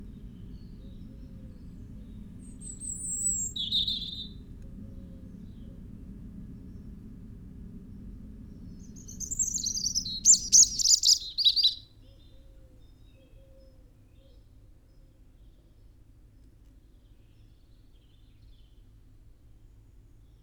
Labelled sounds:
European Robin (Erithacus rubecula)
- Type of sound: song
- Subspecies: melophilus
- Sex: male
- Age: adult
- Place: Ryedale District (near Helperthorpe), North Yorkshire, England, United Kingdom
- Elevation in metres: 80
- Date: 2021-01-24 07:30